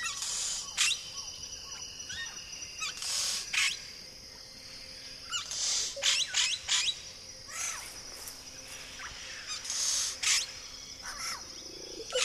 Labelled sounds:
Yellow-rumped Cacique (Cacicus cela)
- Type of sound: call